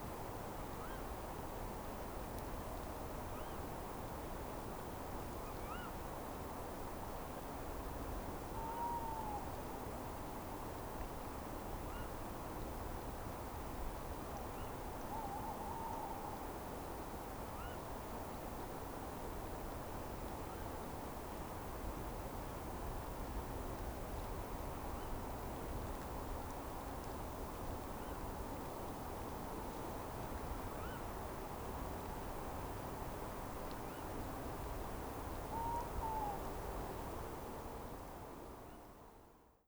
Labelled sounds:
Tawny Owl (Strix aluco)